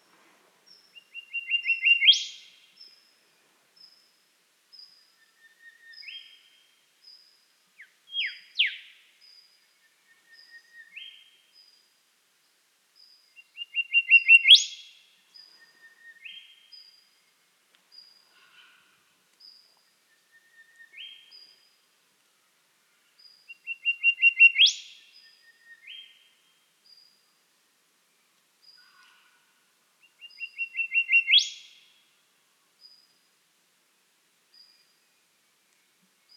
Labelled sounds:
Western Whistler (Pachycephala fuliginosa)
- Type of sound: song